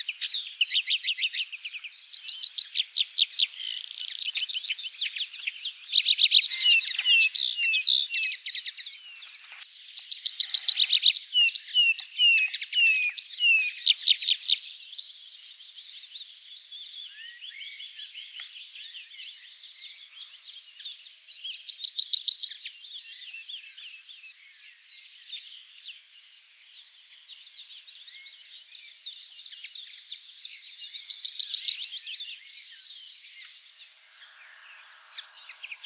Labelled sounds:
Tree Pipit (Anthus trivialis)
- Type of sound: song